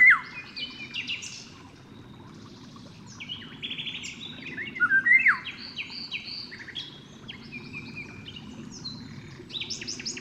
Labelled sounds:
Eurasian Golden Oriole (Oriolus oriolus)
- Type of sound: song